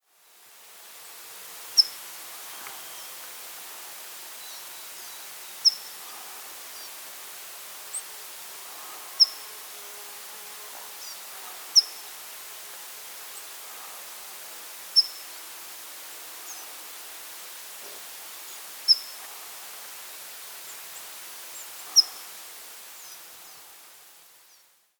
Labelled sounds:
Water Pipit (Anthus spinoletta)
- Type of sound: alarm call
- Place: Monte Ortigara, Asiago, Vicenza, Veneto, Italy
- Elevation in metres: 2000
- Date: 2018-08-01 10:30